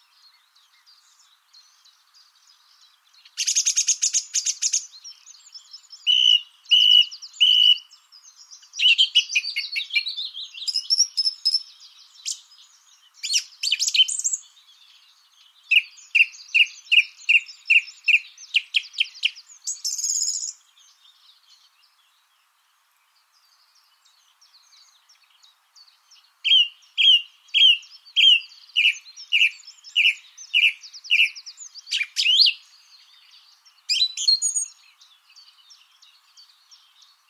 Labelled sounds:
Song Thrush (Turdus philomelos)
- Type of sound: song